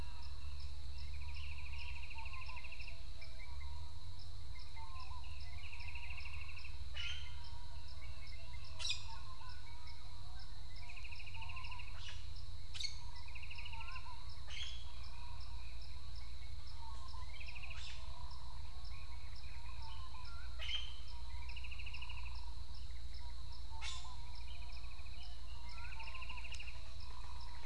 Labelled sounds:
Striated Pardalote (Pardalotus striatus)
- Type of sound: call, duet
- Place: NOU01, Kakadu, West Arnhem Shire, Northern Territory, Australia
- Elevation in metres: 30
- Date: 2018-04-18 6:50
- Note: Fluttery notes eg at 0:015 and 0:06 secs